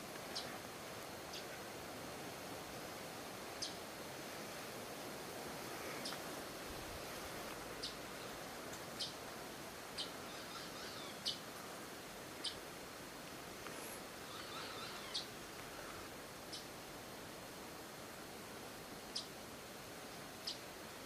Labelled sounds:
Red Tanager (Piranga flava)
- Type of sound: call
- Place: Parque Estadual da Serra Dourada, Mossâmedes, Goiás, Brazil
- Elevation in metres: 950
- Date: 2023-12-23 14:09